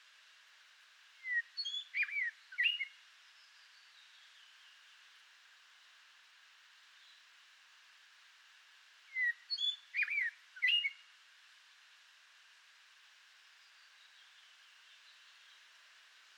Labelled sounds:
Blue Mockingbird (Melanotis caerulescens)
- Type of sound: song
- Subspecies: caerulescens
- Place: Jungapeo de Juárez, Jungapeo, Michoacán, Mexico
- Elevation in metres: 1400
- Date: 2022-03-10 06:30